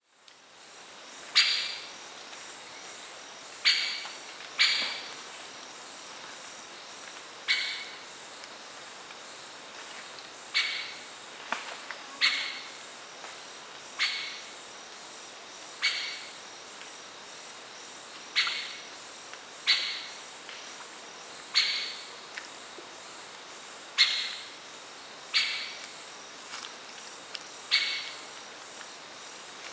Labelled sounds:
Stripe-breasted Woodpecker (Dendrocopos atratus)
- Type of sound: call
- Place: Doi Pha Hom Pok National Park (Doi Lang East), Thailand
- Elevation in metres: 1800
- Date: 2020-12-17 17:11
- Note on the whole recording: Frogs in background - the loudest of which were spliced out as otherwise it would be impossible to normalise the recording; A territory of SBWP has lived by this pond at camp for at least a few years together with a pair of Grey-capped Pygmy-woodpeckers. During the stay, a grey capped was excavating a nesting hole in a dead tree centre of the small pond just 15 metres away. Somehow the pairs don't seem to compete for food or nesting sites